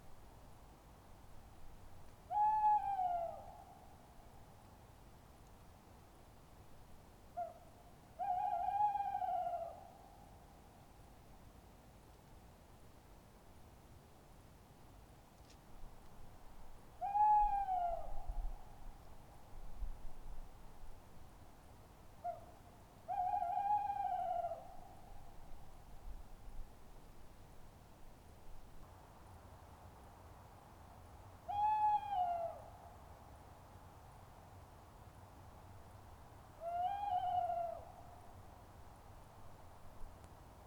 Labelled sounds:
Tawny Owl (Strix aluco)
- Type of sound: song
- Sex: male
- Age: adult
- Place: Berlin, Spandau Forest, Germany
- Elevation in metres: 30
- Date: 2023-03-02 20:30